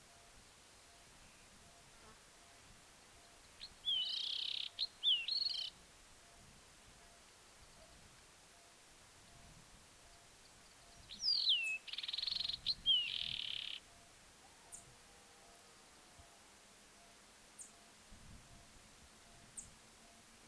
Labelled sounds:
Littoral Rock Thrush (Monticola imerina)
- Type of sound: song